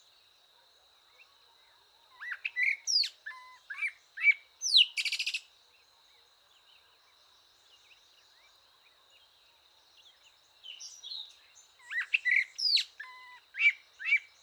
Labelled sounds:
Blue Mockingbird (Melanotis caerulescens)